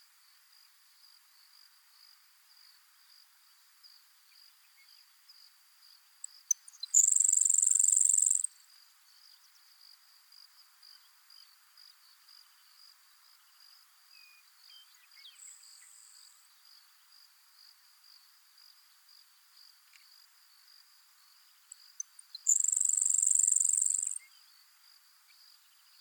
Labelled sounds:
Grasshopper Sparrow (Ammodramus savannarum)
- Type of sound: song